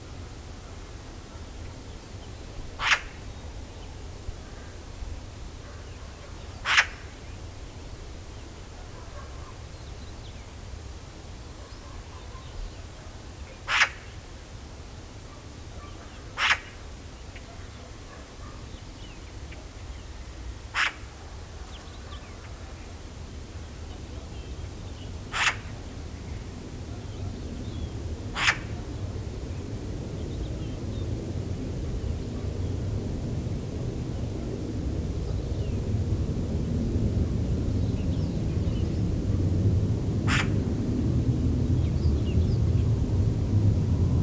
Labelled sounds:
Oriental Magpie (Pica serica)
- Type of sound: call